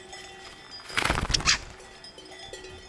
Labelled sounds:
Ring Ouzel (Turdus torquatus)
- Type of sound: flight call
- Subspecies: torquatus
- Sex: female
- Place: Gänsbrunnen, Thal District, Canton of Solothurn, Switzerland
- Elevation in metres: 950
- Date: 2015-10-09 12:00